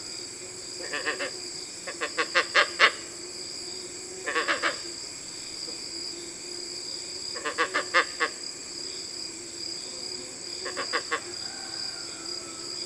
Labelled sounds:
Blyth's Hornbill (Rhyticeros plicatus)
- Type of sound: call